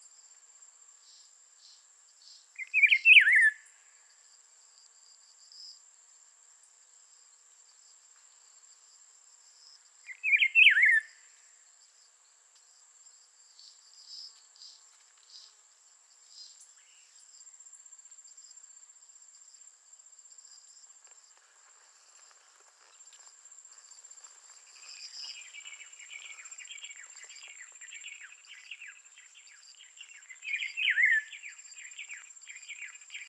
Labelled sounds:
Rufous-browed Peppershrike (Cyclarhis gujanensis)
- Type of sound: song